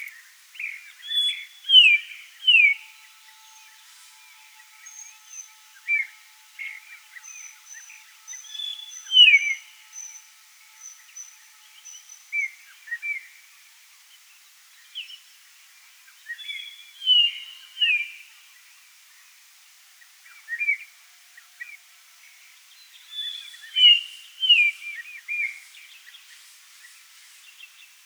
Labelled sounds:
Black-winged Cuckooshrike (Lalage melaschistos)
- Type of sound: song